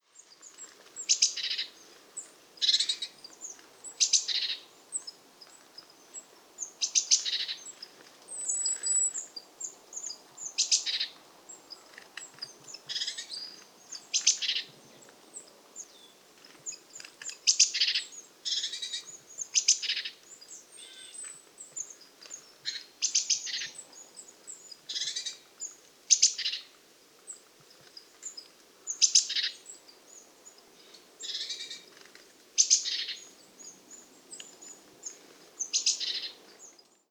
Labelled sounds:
Eurasian Blue Tit (Cyanistes caeruleus)
- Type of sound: alarm call, call
- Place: Norra Långsbo, Delsbo, Hälsingland, Sweden
- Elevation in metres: 50
- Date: 2021-02-07 08:37
- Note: Recorded: General observations: Coniferous forest next to a yard and some fields. Two tits foraging in a couple of Scots pines. Clear skies. 5 decimeters of snow. Temperature: -14°C/6.8°F. Westerly wind, light breeze. Recording remarks: The tsee call is according to NatureGuides (2020) used at close range given by birds foraging within 10 metres of one another. The seeee call is referred to as a hawk alarm-call. Other distinguishable species: Sound classification and rendering: NatureGuides, 2020, Birds of Western Palearctic, AppStore. Recording equipment: Dodotronic Hi-sound Stereo AOL Parabolic Microphone, Olympus LS-P4 recorder